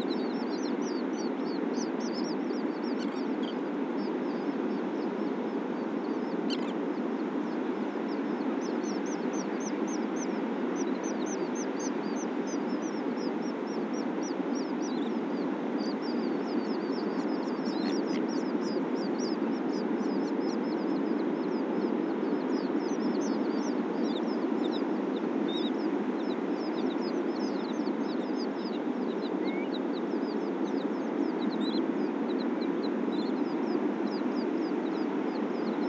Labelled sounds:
Elegant Tern (Thalasseus elegans)